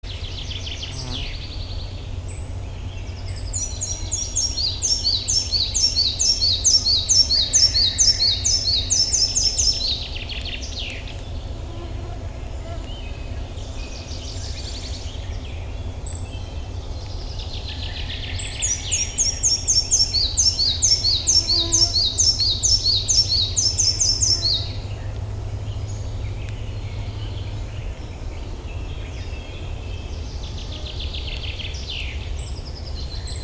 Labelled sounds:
Red-breasted Flycatcher (Ficedula parva)
- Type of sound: song
- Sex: male
- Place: Urzhumka, Zvenigovsky District, Mari El Republic, Russian Federation
- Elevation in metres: 60
- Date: 2014-05-22 09:30